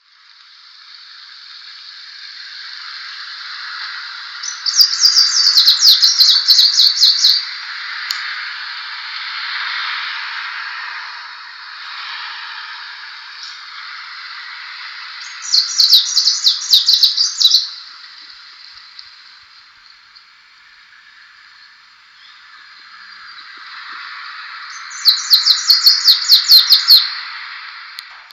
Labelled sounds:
Greenish Warbler (Phylloscopus trochiloides)
- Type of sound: song
- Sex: male
- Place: Marmurowa 02 (near Warszawa), Warszawa, Mazowieckie, Poland
- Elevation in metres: 100
- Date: 2018-06-16 10:00
- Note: Recorded with a phone